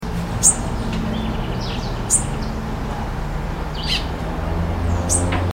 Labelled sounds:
Scarlet-rumped Tanager (Ramphocelus passerinii)
- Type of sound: call
- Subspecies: costaricensis
- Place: Las Lomas, Panama
- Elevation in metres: 64
- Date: 2012-01-21 8:34